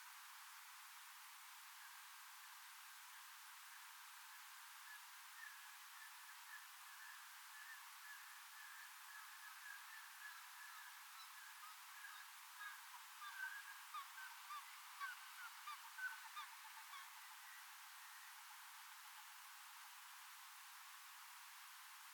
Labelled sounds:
Common Scoter (Melanitta nigra)
- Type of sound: nocturnal flight call
- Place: Great Britain (near Nafferton), East Riding of Yorkshire, England, United Kingdom
- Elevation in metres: 10
- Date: 2021-03-24 20:58
- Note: Nocmig recording. Close pass with wing noise and lower squeaky toy type calls